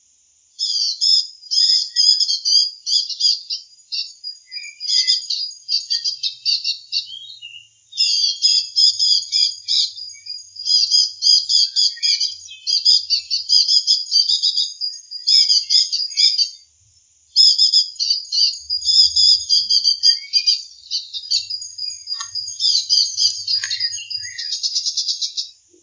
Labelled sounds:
Eurasian Blackcap (Sylvia atricapilla)
- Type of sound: aberrant, song
- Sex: male
- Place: Tübingen, Tübingen, Baden-Württemberg, Germany
- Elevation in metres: 320
- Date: 2022-04-24 18:11